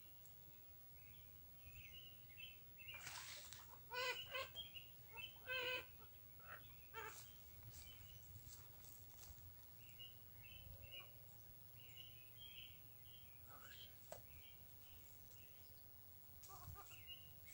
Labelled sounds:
Bufflehead (Bucephala albeola)
- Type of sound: call